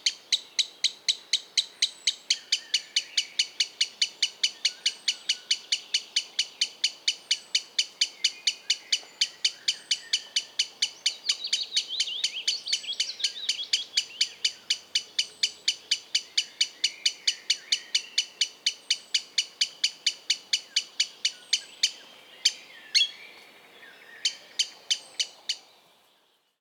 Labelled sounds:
Green Sandpiper (Tringa ochropus)